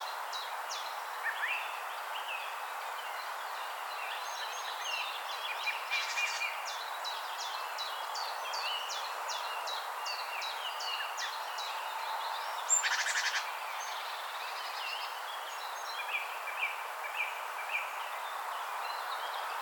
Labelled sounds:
Great Tit (Parus major)
- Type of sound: call
- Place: Augsburg, Stadtwald, near Lech km: 49, 6, Germany
- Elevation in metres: 500
- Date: 2014-06-19 06:00